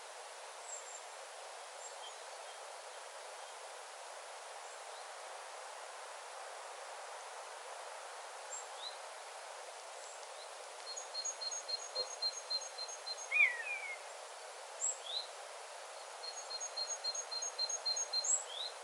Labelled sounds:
Great Tit (Parus major)